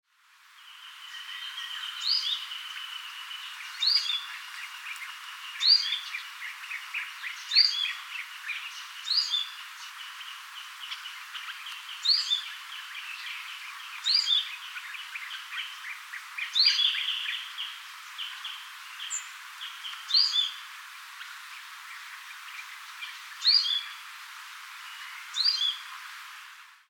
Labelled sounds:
Collared Sunbird (Hedydipna collaris)
- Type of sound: call
- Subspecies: garguensis
- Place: Gwassi Hills, Kenya
- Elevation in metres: 1900
- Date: 2014-11-02 09:45